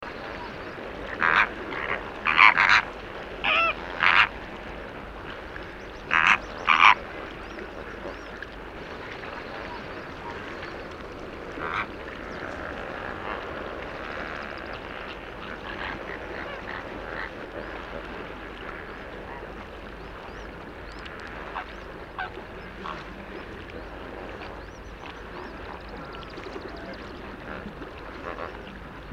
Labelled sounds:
Lesser Flamingo (Phoeniconaias minor)
- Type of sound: call
- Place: Abiata-Shalla National Park, Ethiopia
- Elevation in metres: 1600
- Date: 2014-12-29 08:00